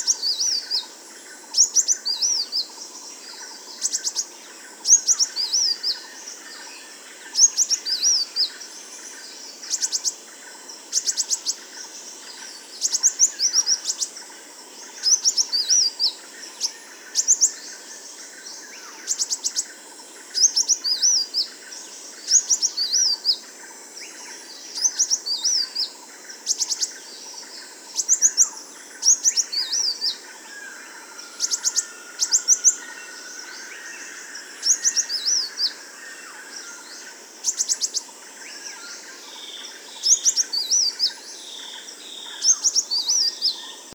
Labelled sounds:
Ruby-cheeked Sunbird (Chalcoparia singalensis)
- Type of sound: song